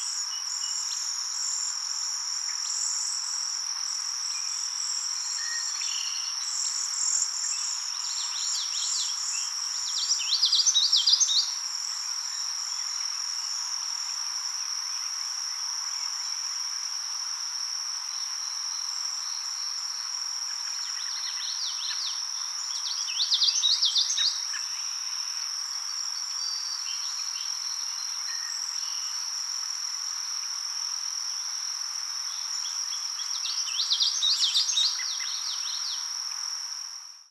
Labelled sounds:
Common Yellowthroat (Geothlypis trichas)
- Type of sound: song